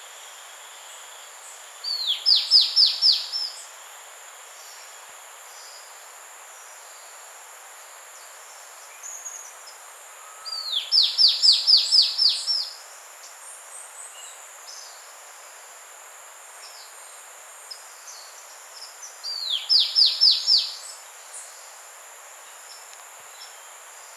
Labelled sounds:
Russet Antshrike (Thamnistes anabatinus)
- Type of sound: song